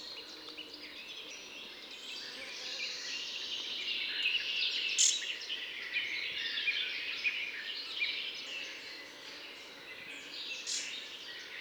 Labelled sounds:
Red-breasted Flycatcher (Ficedula parva)
- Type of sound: call